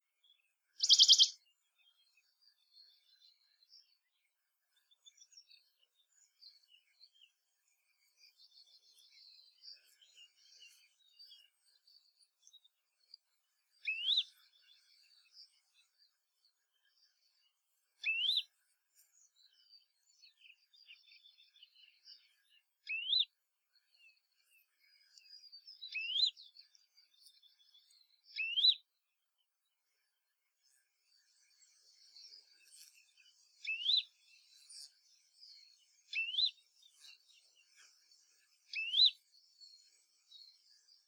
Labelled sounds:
Western Bonelli's Warbler (Phylloscopus bonelli)
- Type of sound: call, song
- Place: Thoiry, Ain, Rhône-Alpes, France
- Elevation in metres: 1200
- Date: 2015-05-31 11:30